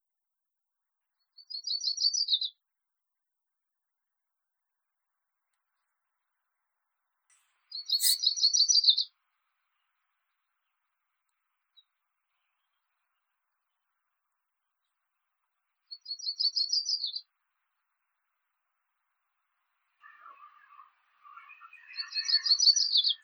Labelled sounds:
Audubon's Warbler (Setophaga auduboni)
- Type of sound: song
- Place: Dunderberg Peak, Mono County, California, United States
- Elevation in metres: 3100
- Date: 2022-06-17 15:00